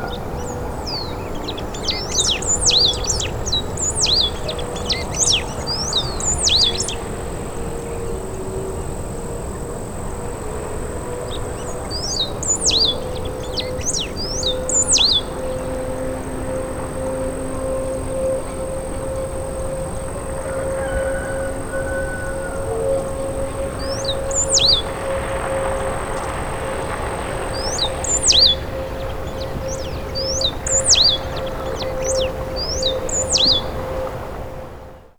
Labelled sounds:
Pampa Finch (Embernagra platensis)